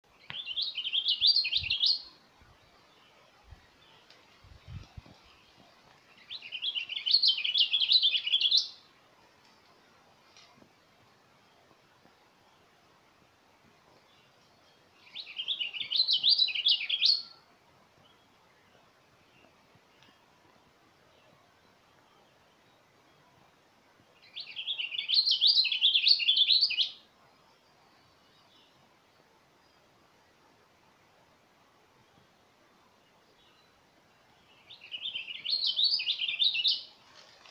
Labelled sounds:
Brown-capped Vireo (Vireo leucophrys)
- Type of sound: song
- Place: Acajete, Veracruz, Mexico
- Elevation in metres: 2400
- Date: 2018-05-18 11:00